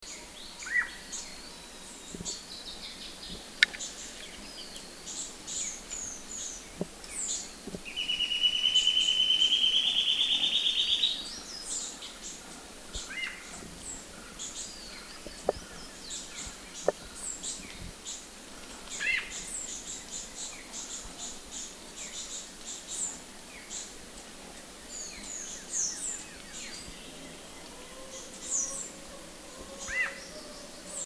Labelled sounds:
White-necked Thrush (Turdus albicollis)
- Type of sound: call
- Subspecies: albicollis
- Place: Reserva, Paraná, Brazil
- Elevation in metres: 600
- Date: 2016-08-12 07:00
- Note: FCF2007 - Fonoteca Casa da Floresta